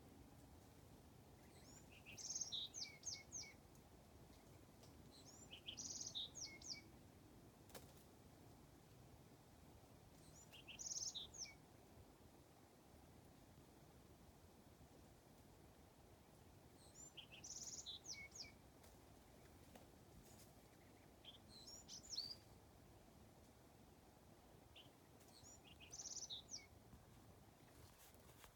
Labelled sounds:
Bewick's Wren (Thryomanes bewickii)
- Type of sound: call
- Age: adult
- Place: MPG Ranch, Missoula County, Montana, United States
- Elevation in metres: 950
- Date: 2021-09-26